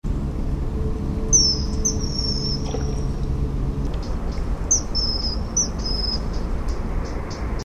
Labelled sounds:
Common Kingfisher (Alcedo atthis)
- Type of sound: call, song
- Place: Iseo, Provincia di Brescia, Lombardia, Italy
- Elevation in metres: 190
- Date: 2015-09-02 10:00